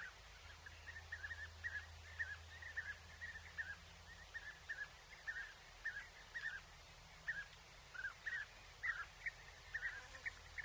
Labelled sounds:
European Bee-eater (Merops apiaster)